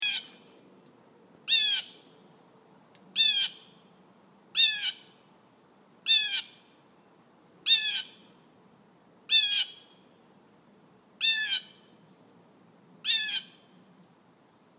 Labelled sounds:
Blue Jay (Cyanocitta cristata)
- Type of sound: call
- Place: Springfield (near West Springfield), Fairfax County, Virginia, United States
- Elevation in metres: 100
- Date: 2015-09-11 17:30
- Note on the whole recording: I observed the bird first sitting in a holly bush at about 5ft where it sat almost motionless for some time. Then at some point it snapped out of its reverie and hopped up a few feet higher and began calling loudly